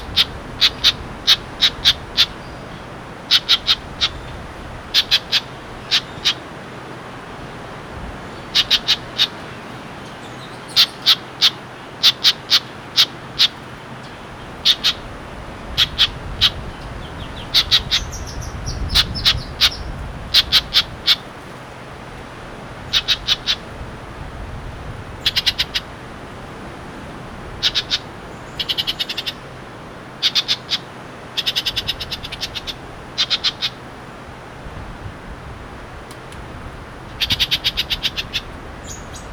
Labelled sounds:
Seychelles Warbler (Acrocephalus sechellensis)
- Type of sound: alarm call